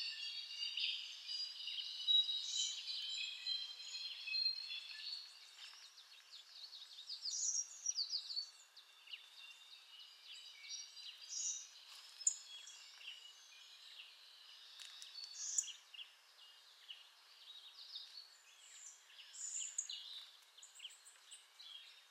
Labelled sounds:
Brown-backed Solitaire (Myadestes occidentalis)
- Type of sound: song